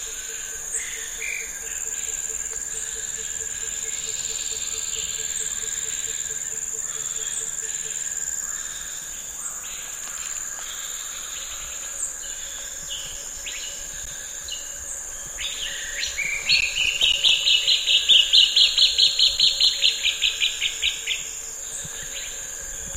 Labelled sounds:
Square-tailed Drongo-Cuckoo (Surniculus lugubris)
- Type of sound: call, song
- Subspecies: brachyurus
- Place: Panti Bird Sanctuary, Johor, Malaysia
- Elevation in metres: 30
- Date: 2014-07-19 09:30